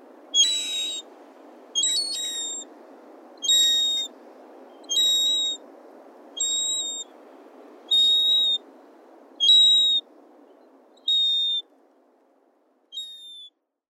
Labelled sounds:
European Herring Gull (Larus argentatus)